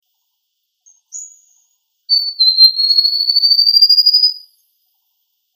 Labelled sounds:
Grey-throated Babbler (Stachyris nigriceps)
- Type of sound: song
- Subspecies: yunnanensis
- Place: Cuc Phuong National Park, Vietnam
- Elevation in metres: 500
- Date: 2010-03-20